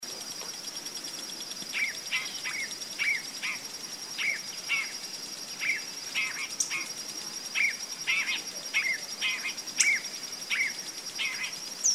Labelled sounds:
Yellow-tailed Oriole (Icterus mesomelas)
- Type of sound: song
- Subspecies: taczanowskii
- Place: Azuay: upper Yunguilla Valley, Ecuador
- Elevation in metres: 1700
- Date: 2016-10-28 16:25
- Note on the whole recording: Recorded with an iphone. First record for Yunguilla Valley (an escaped cage-bird?)